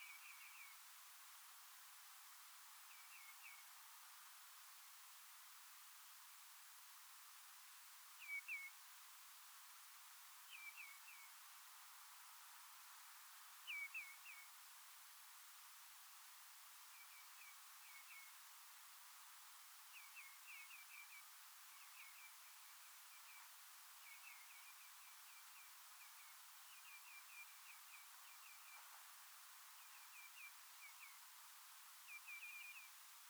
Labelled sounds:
Common Greenshank (Tringa nebularia)